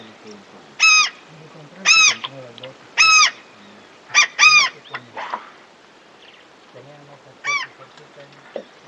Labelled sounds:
Large-billed Tern (Phaetusa simplex)
- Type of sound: call
- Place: Garzacocha, Sucumbios, Ecuador
- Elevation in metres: 180
- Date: 2014-05-04 12:30
- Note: Call from a bird flying around our canoe in a flooded marshy lake